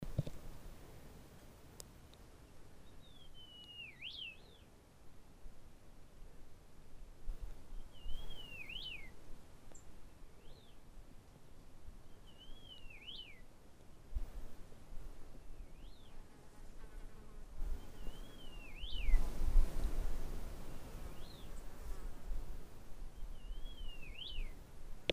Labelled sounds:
Sunda Bush Warbler (Horornis vulcanius)
- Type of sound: song
- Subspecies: vulcanius
- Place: Gunung Gede National Park, Java, Indonesia
- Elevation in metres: 2900
- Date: 2010-06-11